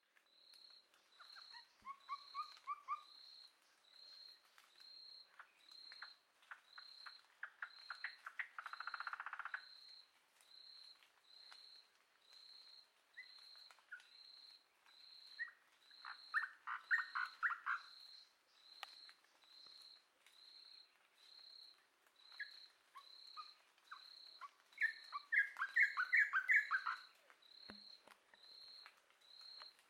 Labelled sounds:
Western Nicator (Nicator chloris)
- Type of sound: song
- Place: Libassa Ecolodge, Margibi, Liberia
- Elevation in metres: 10
- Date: 2015-05-31 08:00
- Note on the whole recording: Recorded during light rain. Same bird as XC247551